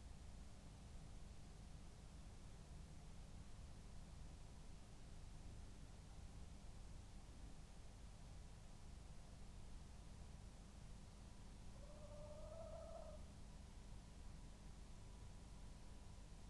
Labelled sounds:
Tawny Owl (Strix aluco)
- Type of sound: call